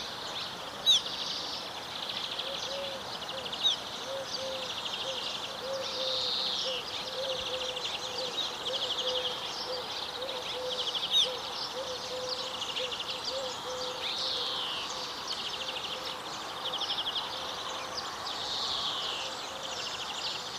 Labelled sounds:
Red-rumped Swallow (Cecropis daurica)
- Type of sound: flight call